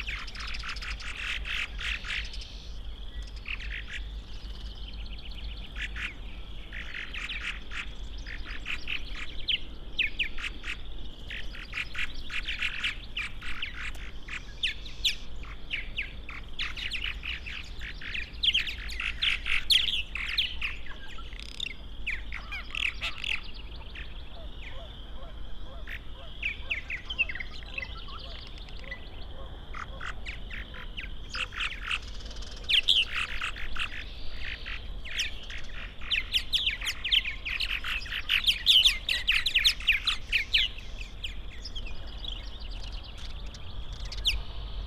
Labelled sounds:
Purple Martin (Progne subis)